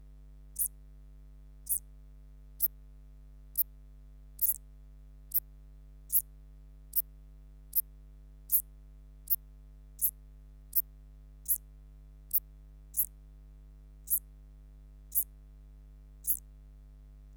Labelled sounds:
Uvarov's Marbled Bush-cricket (Eupholidoptera uvarovi)
- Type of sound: calling song